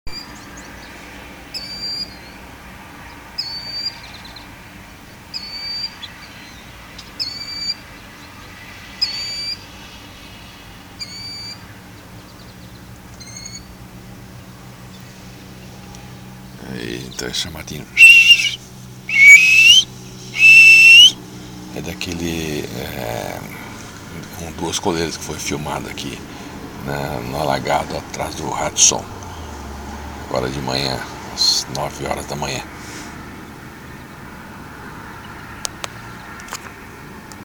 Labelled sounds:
Killdeer (Charadrius vociferus)
- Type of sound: call
- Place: Aruba, Netherlands Antilles, Netherlands
- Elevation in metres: 0
- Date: 2012-11-25 09:00